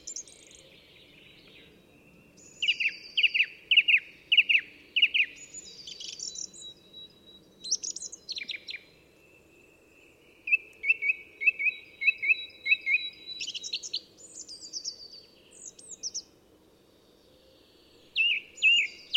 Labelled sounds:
Song Thrush (Turdus philomelos)
- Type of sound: song